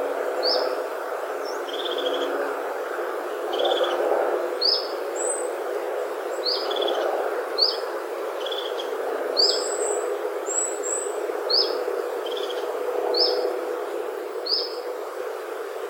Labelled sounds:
Common Chiffchaff (Phylloscopus collybita)
- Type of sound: call